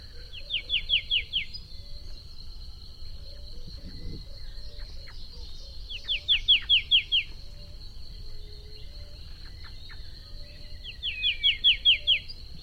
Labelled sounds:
Golden Vireo (Vireo hypochryseus)
- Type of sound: song
- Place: Zona arqueológica de Xochicalco, Morelos, Mexico
- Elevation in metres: 1300
- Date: 2016-07-03 07:30